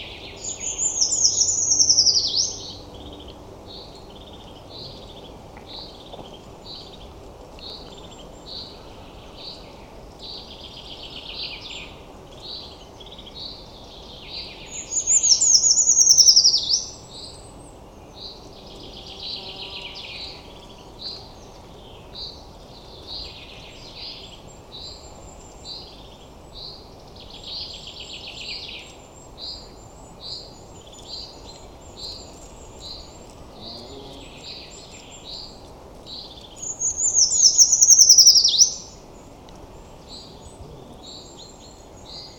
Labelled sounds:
Eurasian Treecreeper (Certhia familiaris)
- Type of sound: song
- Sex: male
- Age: adult
- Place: Zone, Provincia di Brescia, Lombardia, Italy
- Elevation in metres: 1100
- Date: 2021-05-08 17:00